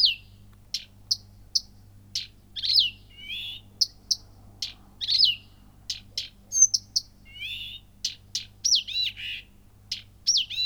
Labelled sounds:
Blyth's Reed Warbler (Acrocephalus dumetorum)